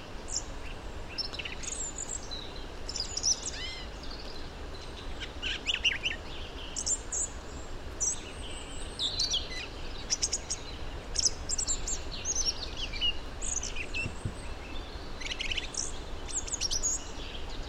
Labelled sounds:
Song Thrush (Turdus philomelos)
- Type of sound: song